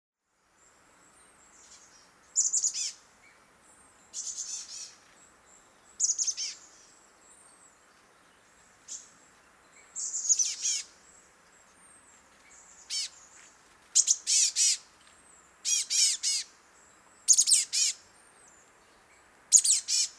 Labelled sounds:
Chestnut-backed Chickadee (Poecile rufescens)
- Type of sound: call
- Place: Patrick Point State Park, Humboldt County, California, United States
- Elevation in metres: 100
- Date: 2017-01-28 10:24
- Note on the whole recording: a couple birds